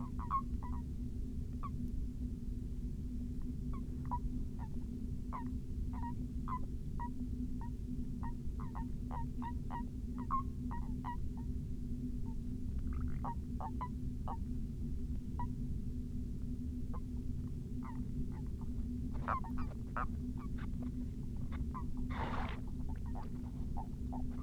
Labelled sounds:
Common Toad (Bufo bufo)
- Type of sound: advertisement call